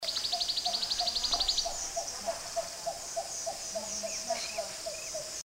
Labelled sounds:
Malagasy Coucal (Centropus toulou)
- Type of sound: call
- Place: Parc Mosa, Ifaty, Toliara, Madagascar
- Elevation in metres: 20
- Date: 2013-11-28 11:30